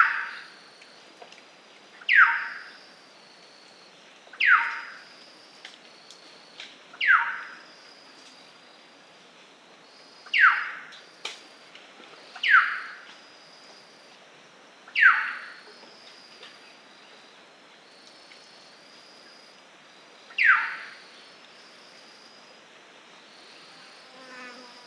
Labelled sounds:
Black-hooded Oriole (Oriolus xanthornus)
- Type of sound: call